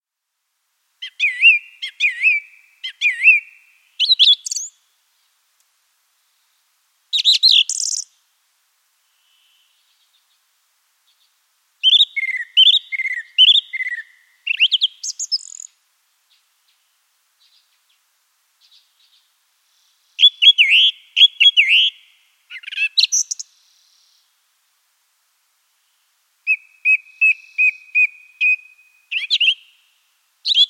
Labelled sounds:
Song Thrush (Turdus philomelos)
- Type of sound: song
- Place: Melkefoss, Sør-Varanger, Finnmark, Norway
- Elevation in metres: 30
- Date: 2018-06-10 11:30